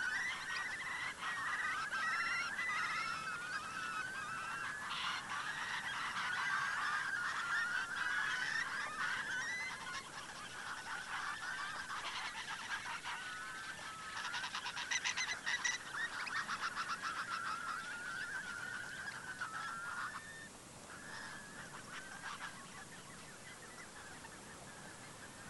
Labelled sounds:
Eurasian Whimbrel (Numenius phaeopus)
- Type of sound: chatter